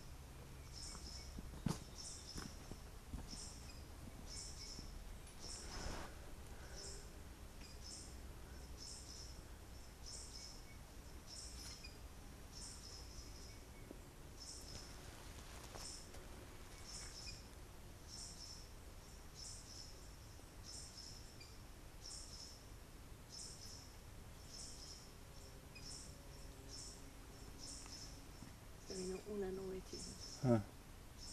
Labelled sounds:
Lesser Violetear (Colibri cyanotus)
- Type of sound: call